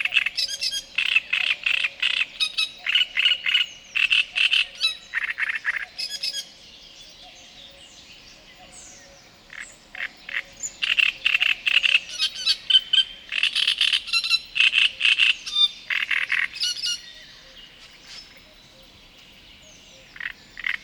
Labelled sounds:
Great Reed Warbler (Acrocephalus arundinaceus)
- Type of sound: song